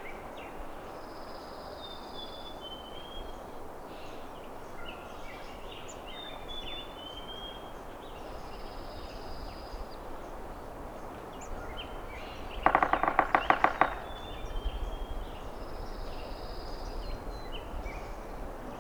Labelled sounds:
Red-breasted Sapsucker (Sphyrapicus ruber)